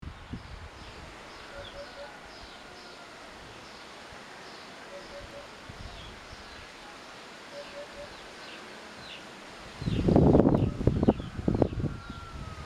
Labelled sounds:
Eurasian Hoopoe (Upupa epops)
- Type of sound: song
- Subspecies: epops
- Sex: male
- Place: Toky, Pidvolochys'kyi district, Ternopil's'ka oblast, Ukraine
- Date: 2017-06-18 14:55